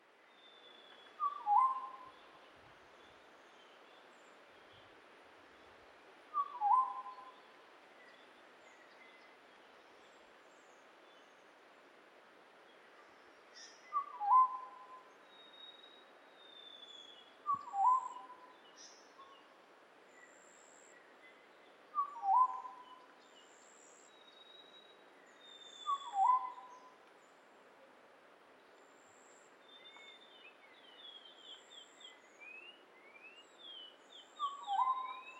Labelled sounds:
Western Oriole (Oriolus brachyrynchus)
- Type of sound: song
- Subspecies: brachyrynchus
- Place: Parc National de la Forêt du Banco, Abidjan, Ivory Coast
- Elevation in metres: 30
- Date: 2016-07-24 11:00